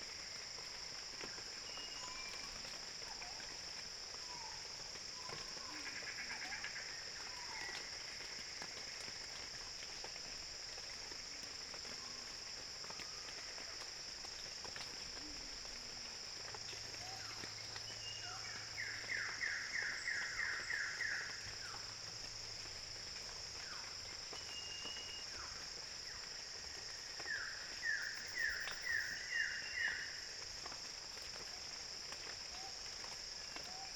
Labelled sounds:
Wilson's Bird-of-paradise (Diphyllodes respublica)
- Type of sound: song